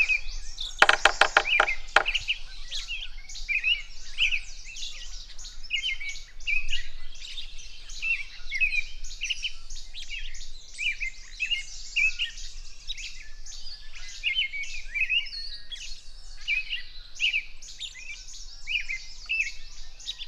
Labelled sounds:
Yellow-bellied Sapsucker (Sphyrapicus varius)